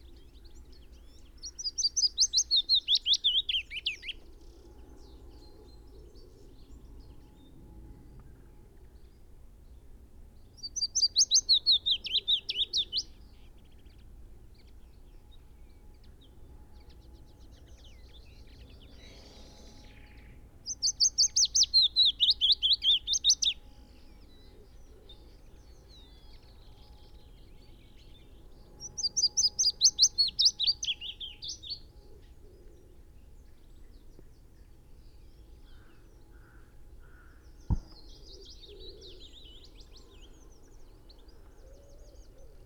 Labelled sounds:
Willow Warbler (Phylloscopus trochilus)
- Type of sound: song